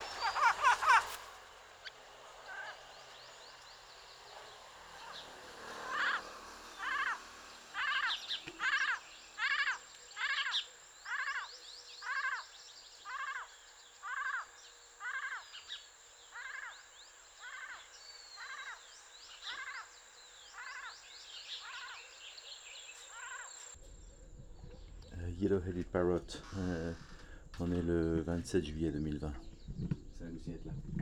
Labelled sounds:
Yellow-headed Amazon (Amazona oratrix)
- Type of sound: call
- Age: adult
- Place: Oaxaca, San Augustin Etla, terreno de Golf, Mexico
- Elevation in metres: 1700
- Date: 2020-07-28 09:00
- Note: wildtronics mono amplificado tascam DR05 audacity normalized -10db aufilter